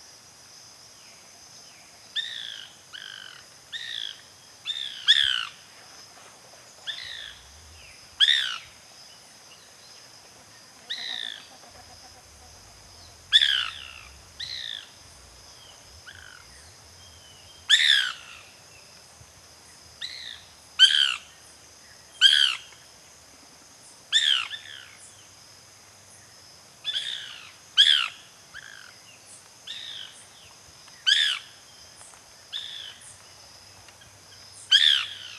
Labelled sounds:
White Woodpecker (Melanerpes candidus)
- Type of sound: call